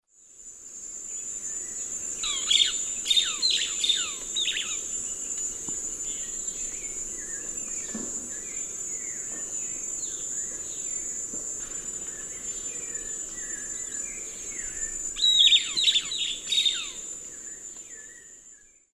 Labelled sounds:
Boat-billed Flycatcher (Megarynchus pitangua)
- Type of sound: call
- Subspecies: chrysogaster
- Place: Manabí: Río Ayampe, Ecuador
- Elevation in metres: 50